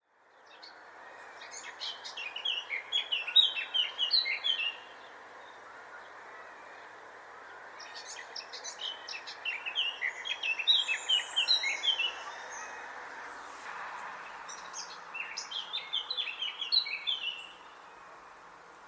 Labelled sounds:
Eurasian Blackcap (Sylvia atricapilla)
- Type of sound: song
- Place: Centro Urbano de Santo Tirso, Porto, Portugal
- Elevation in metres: 70
- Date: 2022-06-21 12:04